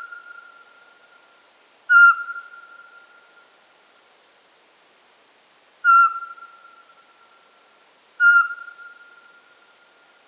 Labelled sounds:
Eurasian Pygmy Owl (Glaucidium passerinum)
- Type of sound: song